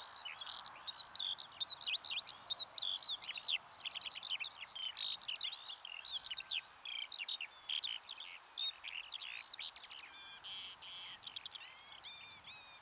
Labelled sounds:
Eurasian Skylark (Alauda arvensis)
- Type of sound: song